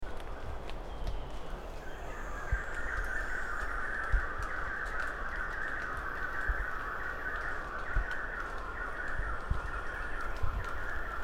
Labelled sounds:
Chestnut Wood Quail (Odontophorus hyperythrus)
- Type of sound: song
- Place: Santuario Otun-Quimbaya, Perreira, Tolima, Colombia
- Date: 2008-02-13 07:00
- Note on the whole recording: 95%, birds not seen, should be this species